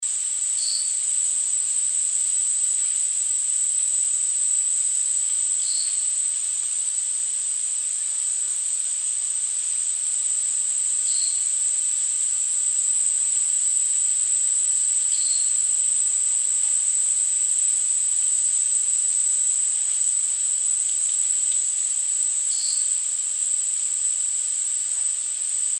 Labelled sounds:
Short-tailed Pygmy Tyrant (Myiornis ecaudatus)
- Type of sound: call
- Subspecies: ecaudatus
- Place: Tierra Blanca, Loreto, Peru
- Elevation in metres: 150
- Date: 2008-05-12 10:36